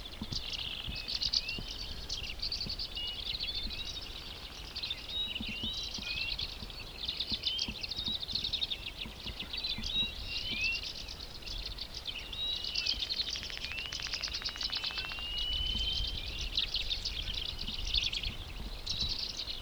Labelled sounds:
Melodious Lark (Mirafra cheniana)